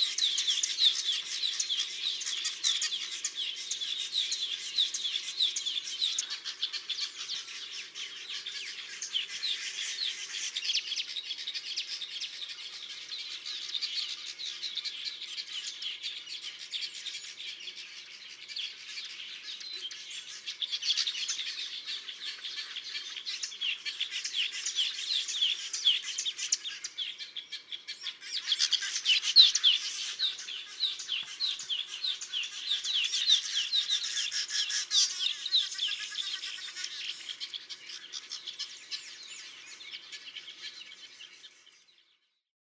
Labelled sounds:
Cape Weaver (Ploceus capensis)
- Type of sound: song